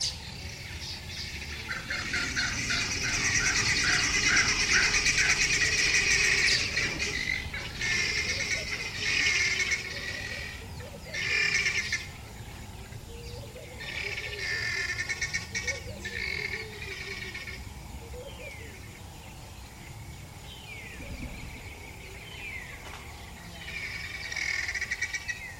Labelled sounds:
Helmeted Guineafowl (Numida meleagris)
- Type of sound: alarm call
- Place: Zaagkuildrift road to Kgomo-Kgomo, Gauteng, South Africa
- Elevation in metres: 1000
- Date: 2021-02-23 18:00
- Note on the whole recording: Recording made close to a cattle pen